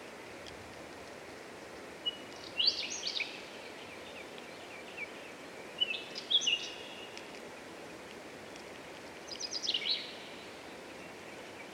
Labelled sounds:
Whinchat (Saxicola rubetra)
- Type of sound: song